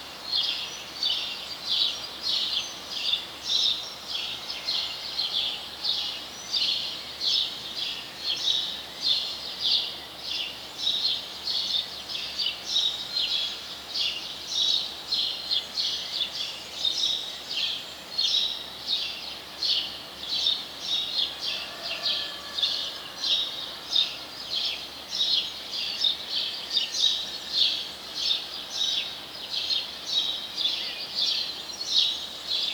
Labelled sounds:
House Sparrow (Passer domesticus)
- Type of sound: call